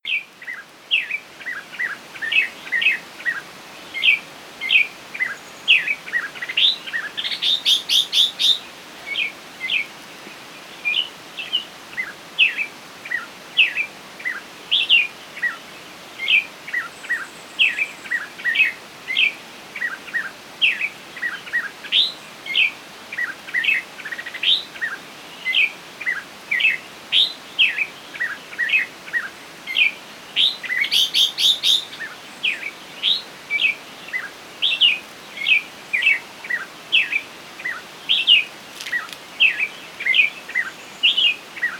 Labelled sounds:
Red-whiskered Bulbul (Pycnonotus jocosus)
- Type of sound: song
- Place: Sainte-Clotilde, Saint-Denis, Saint Denis, France
- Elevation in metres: 550
- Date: 2016-01-30 14:00
- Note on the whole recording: Song given from the canopy of tall forest in a steep ravine